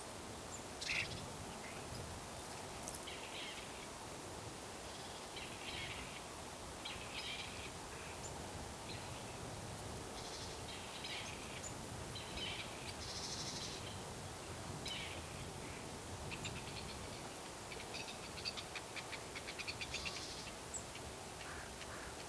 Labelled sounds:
Common Starling (Sturnus vulgaris)
- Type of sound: call, song
- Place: Villepreux, Yvelines, Île-de-France, France
- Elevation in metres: 80
- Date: 2020-03-26 06:30